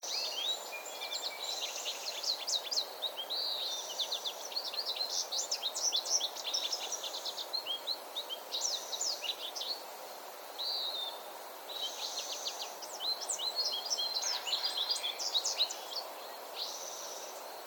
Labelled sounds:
American Goldfinch (Spinus tristis)
- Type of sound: song
- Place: Babel Slough, Yolo County, California, United States
- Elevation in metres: 10
- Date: 2020-05-25 06:30